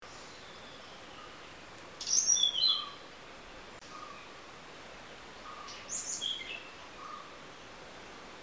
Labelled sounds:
Blue-throated Blue Flycatcher (Cyornis rubeculoides)
- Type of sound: call
- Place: Nilambur, Malappuram, Kerala, India
- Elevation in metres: 40
- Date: 2014-12-13 14:00